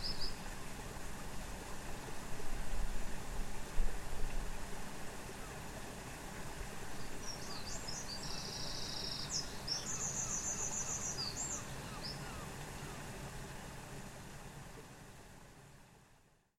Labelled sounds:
Eurasian Wren (Troglodytes troglodytes)
- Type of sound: song